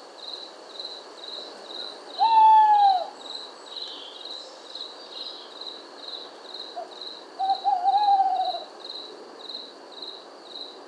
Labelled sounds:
Tawny Owl (Strix aluco)
- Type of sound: song